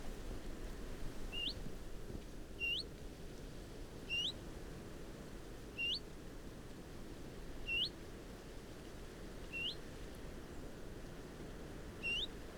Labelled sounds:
Willow Warbler (Phylloscopus trochilus)
- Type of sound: call
- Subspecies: trochilus
- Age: adult
- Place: Ryedale District, (near Weaverthorpe), North Yorkshire, England, United Kingdom
- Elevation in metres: 90
- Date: 2020-08-16 07:53
- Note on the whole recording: Willow warbler call ... dpa 4060s in parabolic to MixPre 3 ... not edited ... background noise